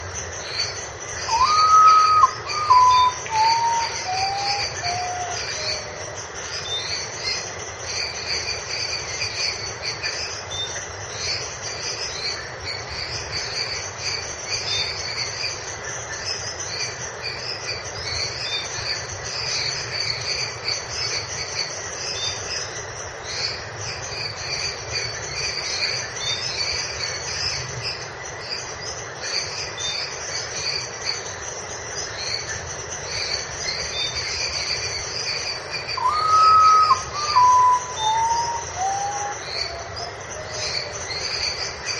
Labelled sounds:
Common Potoo (Nyctibius griseus)
- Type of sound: song
- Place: Vidal Ramos, Santa Catarina, Brazil
- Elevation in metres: 360
- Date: 2011-11-10 22:37